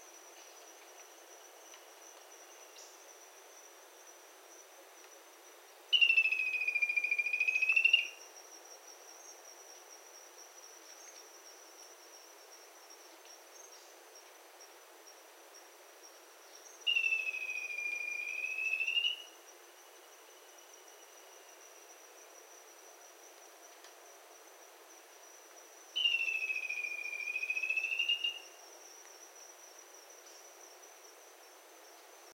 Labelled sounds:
Rufous-capped Antthrush (Formicarius colma)
- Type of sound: song